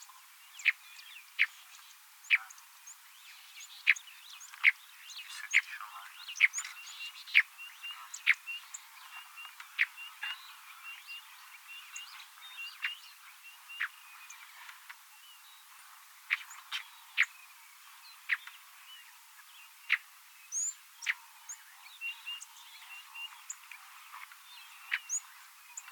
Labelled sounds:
Brown-crowned Tchagra (Tchagra australis)
- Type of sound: call
- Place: Bariadi, Shinyanga Region, Tanzania
- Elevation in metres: 1600
- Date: 2018-06-12 07:30